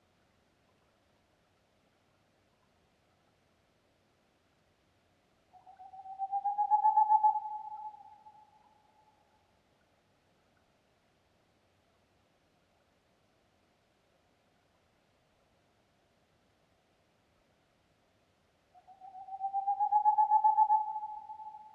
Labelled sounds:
Boreal Owl (Aegolius funereus)
- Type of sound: song